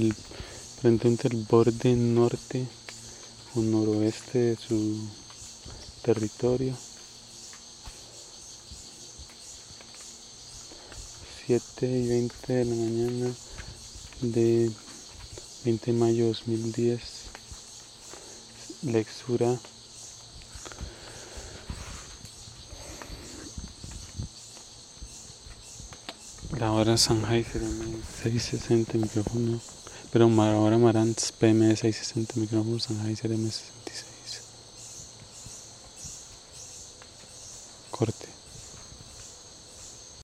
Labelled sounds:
Long-billed Hermit (Phaethornis longirostris)
- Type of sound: song